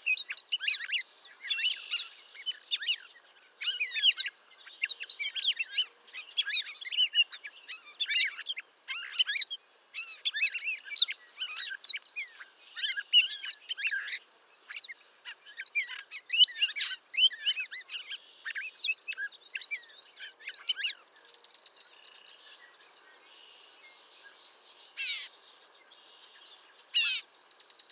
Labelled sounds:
Grey Catbird (Dumetella carolinensis)